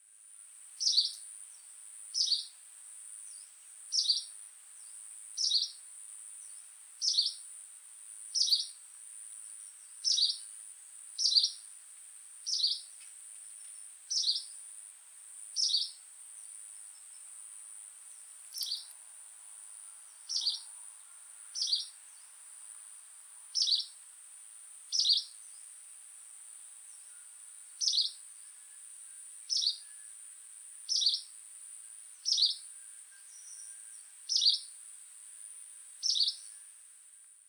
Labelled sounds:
Two-barred Warbler (Phylloscopus plumbeitarsus)
- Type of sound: call
- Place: Pha Ngern valley and viewpoint, Vang Vieng, Vientiane Province, Laos
- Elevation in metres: 500
- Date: 2020-12-22 16:45